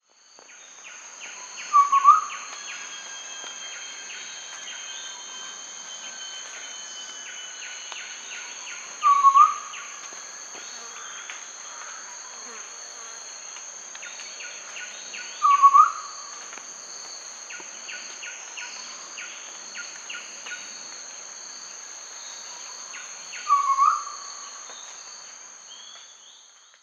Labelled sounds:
Sunda Scimitar Babbler (Pomatorhinus bornensis)
- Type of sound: call
- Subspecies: occidentalis
- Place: Taman Negara, Pahang, Malaysia
- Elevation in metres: 100
- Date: 2017-08-31 10:30